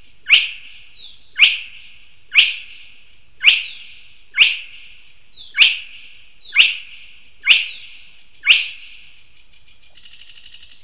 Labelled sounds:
Spotted Crake (Porzana porzana)
- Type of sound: song